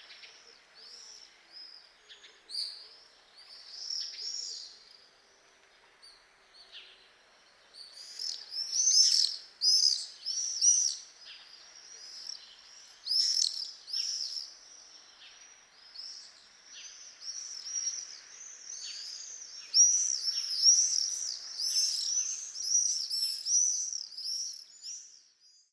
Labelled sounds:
Common Swift (Apus apus)